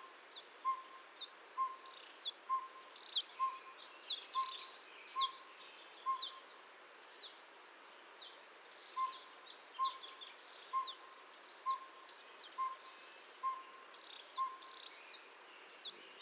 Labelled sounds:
Northern Pygmy Owl (Glaucidium californicum)
- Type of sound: song